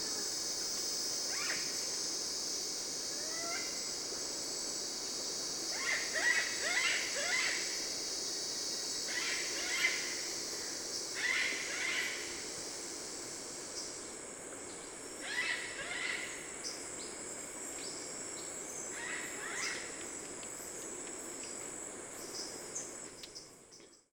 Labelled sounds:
Eclectus Parrot (Eclectus roratus)
- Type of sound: call